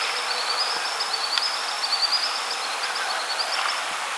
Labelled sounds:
Common Sandpiper (Actitis hypoleucos)
- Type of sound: nocturnal flight call
- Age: adult
- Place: Priokskiy (near Nizhnij Novgorod), Nizhny Novgorod Urban Okrug, Nizhegorodskaya oblast', Russian Federation
- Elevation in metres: 150
- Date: 2020-05-09 21:44